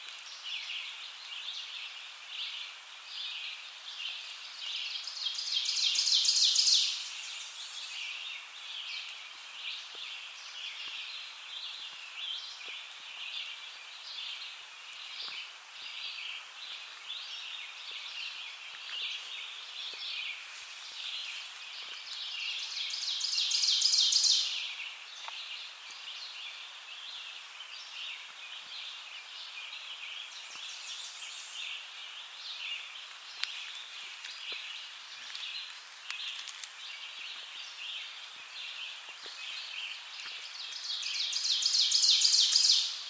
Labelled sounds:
Ovenbird (Seiurus aurocapilla)
- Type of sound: song
- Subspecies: aurocapilla
- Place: Curtis S. Read Scout Reservation, Brant Lake, New York, United States
- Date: 2013-07-17 5:45
- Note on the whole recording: Bird stayed around for several days; it woke me up that morning